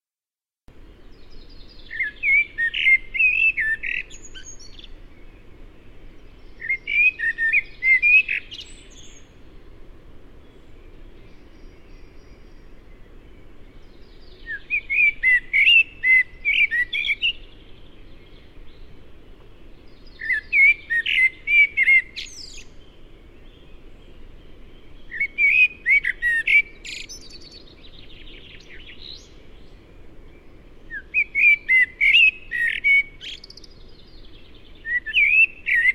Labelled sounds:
Common Blackbird (Turdus merula)
- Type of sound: song
- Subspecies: cabrerae
- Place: Arco da Calheta, Madeira, Portugal
- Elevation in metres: 950
- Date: 2011-05-22 06:45
- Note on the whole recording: White ash forest